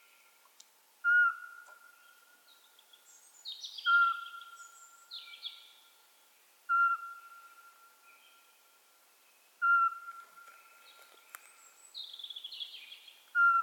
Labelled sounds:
Eurasian Pygmy Owl (Glaucidium passerinum)
- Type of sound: song